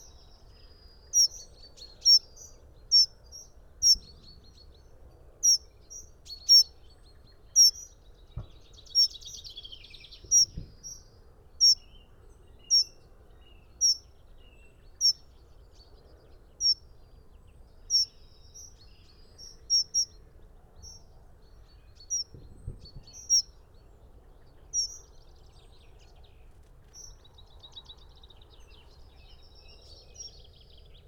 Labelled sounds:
Dunnock (Prunella modularis)
- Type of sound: call